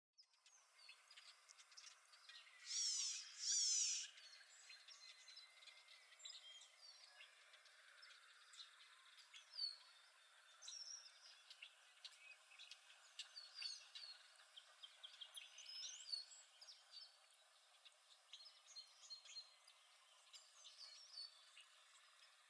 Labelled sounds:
California Gnatcatcher (Polioptila californica)
- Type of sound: call
- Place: Otay Lakes, San Diego Co., California, United States
- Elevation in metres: 140
- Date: 2013-03-29 07:51
- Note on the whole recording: Heavy filtering to remove boat and loud jet